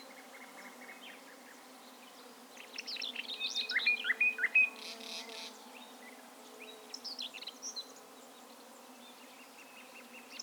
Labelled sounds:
Common Nightingale (Luscinia megarhynchos)
- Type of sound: song